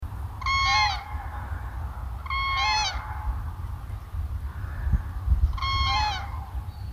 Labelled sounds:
Common Crane (Grus grus)
- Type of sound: duet, song
- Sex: female, male
- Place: Uckermark (near Schenkenberg), Brandenburg, Germany
- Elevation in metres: 40
- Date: 2021-03-25 15:30